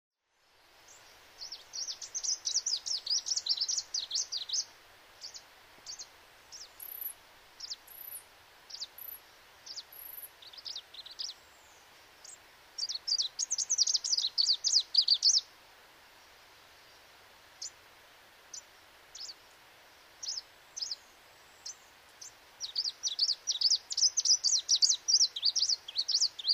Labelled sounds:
Greenish Warbler (Phylloscopus trochiloides)
- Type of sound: song and call
- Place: Ile Alatau NP--Kaskelen Valley, Kazakhstan
- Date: 2023-05-17 08:00